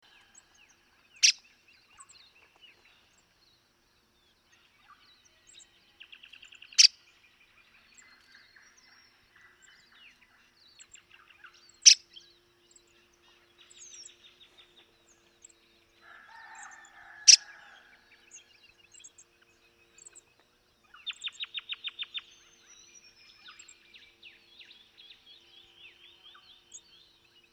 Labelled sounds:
New Caledonian Thicketbird (Cincloramphus mariae)
- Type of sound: call
- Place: Pote - Bouirou Road, France
- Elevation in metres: 240
- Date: 2015-12-19 07:20
- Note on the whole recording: calls from one of a pair in a brushy gully surrounded by disturbed open country and some second growth woodland